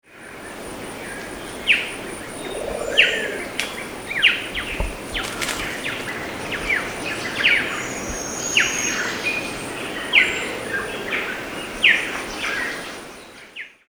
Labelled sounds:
Pacific Imperial Pigeon (Ducula pacifica)
- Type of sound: call, song
- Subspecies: pacifica
- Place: Fituta, Manu'a, United States
- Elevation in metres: 500
- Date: 2014-02-05 10:00
- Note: Two calls from different individuals at 0:2-3 and 0:10